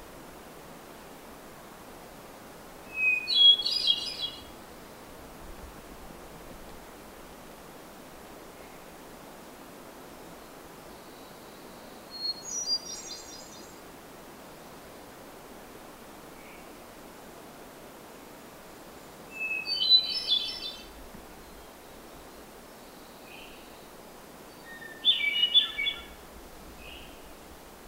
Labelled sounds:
Hermit Thrush (Catharus guttatus)
- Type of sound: song